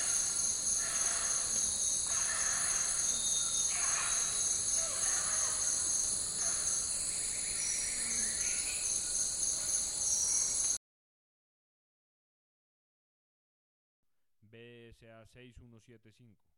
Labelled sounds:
Southern Mealy Amazon (Amazona farinosa)